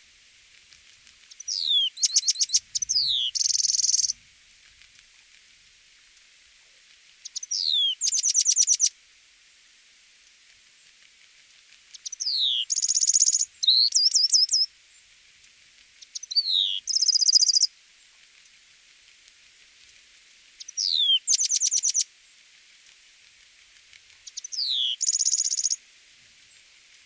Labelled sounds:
Grass Wren (Cistothorus platensis)